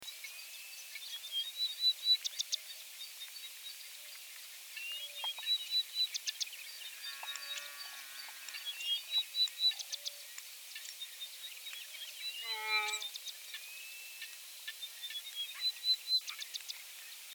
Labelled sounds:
Cloud Cisticola (Cisticola textrix)
- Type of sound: song
- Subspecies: major
- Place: Faan Meintjes Nature Reserve (near Klerksdorp), Southern DC, North West, South Africa
- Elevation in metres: 1400
- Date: 2019-10-28 05:30